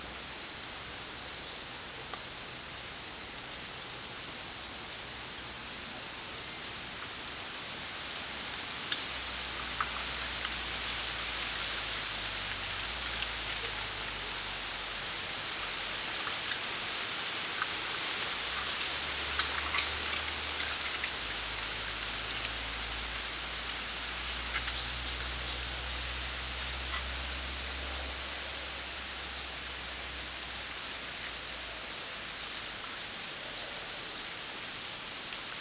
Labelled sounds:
European Serin (Serinus serinus)
- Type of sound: song
- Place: Santiago (near Tavira), Tavira, Faro, Portugal
- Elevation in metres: 10
- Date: 2019-04-04 18:54
- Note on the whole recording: Zoom H1n - Built-in microphones Dia ventoso. Windy day